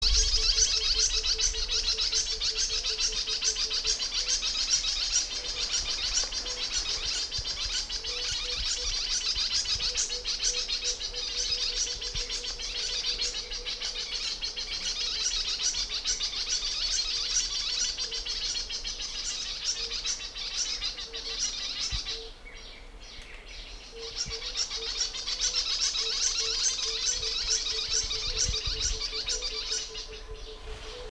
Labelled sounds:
Roberts's Warbler (Oreophilais robertsi)
- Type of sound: song
- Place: Seldomseen, Vumba, Zimbabwe
- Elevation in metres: 1600
- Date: 2013-04-01 15:45